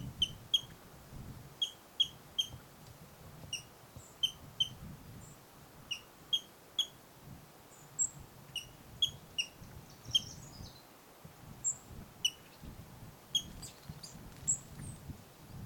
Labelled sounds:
Water Rail (Rallus aquaticus)
- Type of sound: call